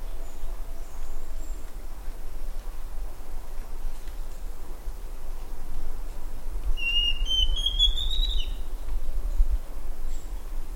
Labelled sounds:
Northern Chestnut-tailed Antbird (Sciaphylax castanea)
- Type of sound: song